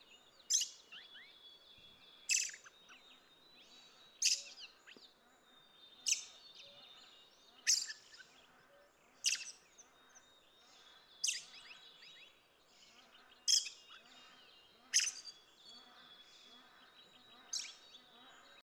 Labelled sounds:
Red-throated Thrush (Turdus ruficollis)
- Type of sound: song